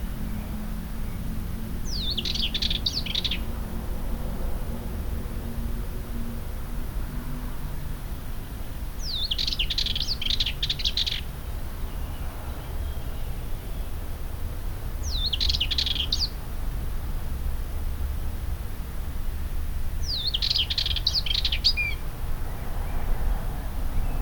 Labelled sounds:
Sardinian Warbler (Curruca melanocephala)
- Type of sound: song